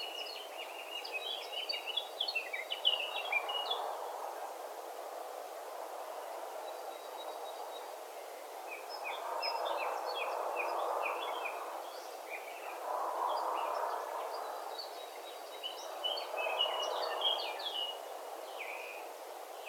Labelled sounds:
Song Thrush (Turdus philomelos)
- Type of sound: song